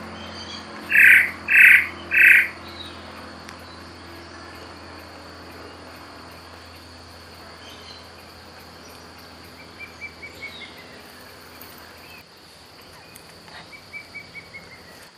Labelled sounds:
Great Antshrike (Taraba major)
- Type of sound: alarm call
- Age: adult
- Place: Setor Samambaia, mata seca, perto da UFG-Agronomia, Goiânia-Goiás, Brazil
- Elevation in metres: 750
- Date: 2020-04-29 8:20